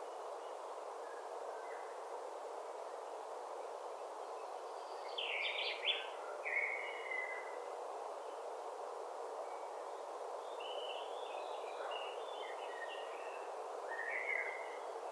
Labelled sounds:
Common Chaffinch (Fringilla coelebs)
- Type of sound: song